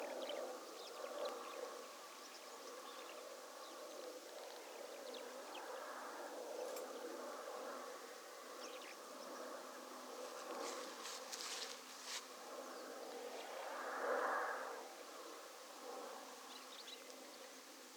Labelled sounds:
Richard's Pipit (Anthus richardi)
- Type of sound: call, flight call
- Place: Mas Chauvet / ISTRES, France
- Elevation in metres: 30
- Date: 2021-11-21 10:00